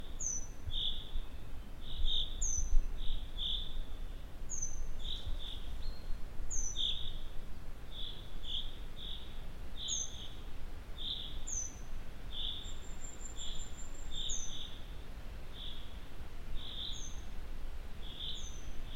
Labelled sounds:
Eurasian Treecreeper (Certhia familiaris)
- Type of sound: call
- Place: Gmina Komańcza, Sanok County, Województwo podkarpackie, Poland
- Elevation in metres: 550
- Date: 2018-06-25 16:00